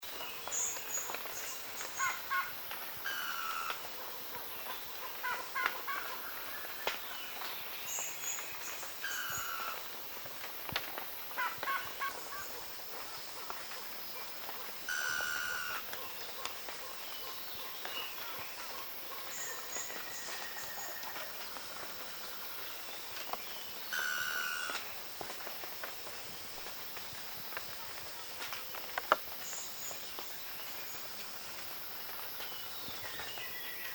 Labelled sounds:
Northern Bentbill (Oncostoma cinereigulare)
- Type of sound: call
- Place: Cockscomb Basin Jaguar Preserve, Dangriga Prov., Belize
- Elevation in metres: 70
- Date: 1994-03-16